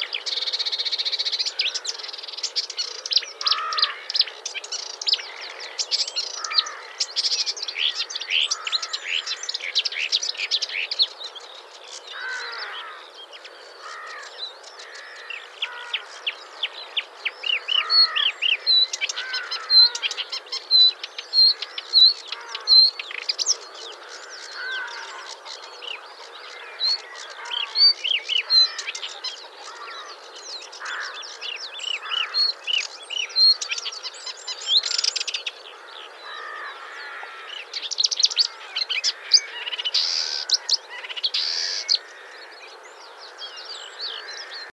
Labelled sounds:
Marsh Warbler (Acrocephalus palustris)
- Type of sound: song